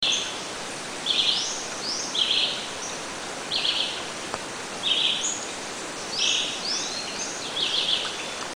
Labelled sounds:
Chivi Vireo (Vireo chivi)
- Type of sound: song
- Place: Brilhante, Itajaí, Santa Catarina, Brazil
- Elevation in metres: 80
- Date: 2009-11-21